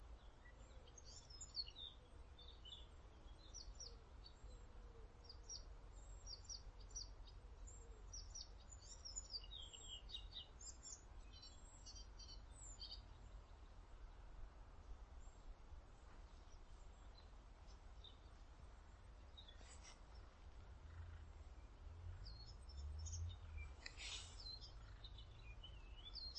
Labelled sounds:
Icterine Warbler (Hippolais icterina)
- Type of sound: song
- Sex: male
- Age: adult
- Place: Gmina Kęty (near Kęty), Powiat oświęcimski, Małopolskie, Poland
- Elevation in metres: 280
- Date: 2021-05-07 12:40
- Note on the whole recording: bushes in the edge of the wet forest, near the park noise reduction with audacity